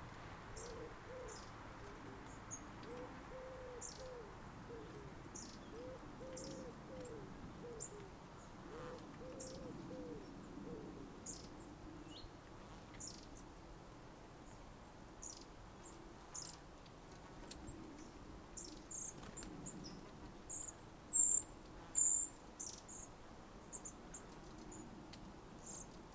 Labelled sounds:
Eurasian Treecreeper (Certhia familiaris)
- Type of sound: call